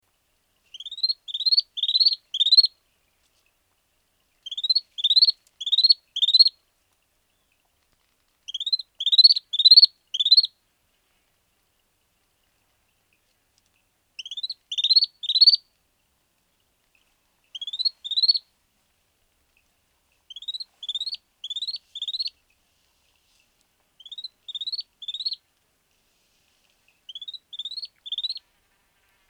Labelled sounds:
Mouse-colored Thistletail (Asthenes griseomurina)
- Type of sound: call
- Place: Acanama, Loja, Ecuador
- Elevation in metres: 3000
- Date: 2013-02-01 08:40
- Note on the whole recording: agitated calls from a bird perched in a bush at the edge of paramo, given in response to playback